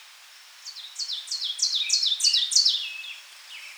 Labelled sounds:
Ovenbird (Seiurus aurocapilla)
- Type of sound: song
- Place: Boulder, Colorado, United States
- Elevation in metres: 1600
- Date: 2016-05-28 08:44
- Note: An Ovenbird singing along South Boulder Creek at the Centennial Trail, Boulder. The species is an uncommon breeder in the foothills, but rarely detected on migration. I think this bird was likely a migrant--although it may stick around for a while, as late-season "eastern" warblers sometimes do